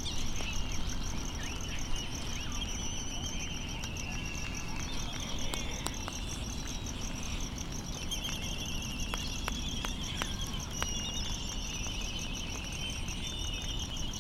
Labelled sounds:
Laysan Albatross (Phoebastria immutabilis)